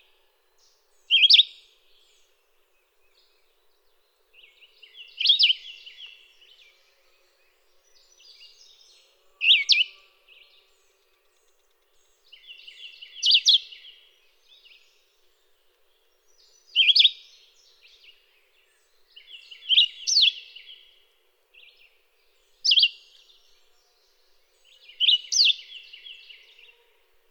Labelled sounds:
Red-eyed Vireo (Vireo olivaceus)
- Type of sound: song